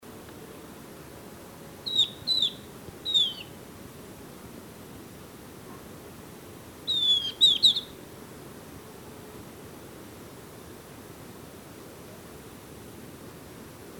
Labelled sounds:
Golden-faced Tyrannulet (Zimmerius chrysops)
- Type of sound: call, dawn song, calls
- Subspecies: chrysops
- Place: Zamora-Chinchipe: Chinapinza at 1700 m, Ecuador
- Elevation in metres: 1700
- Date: 1990-09-15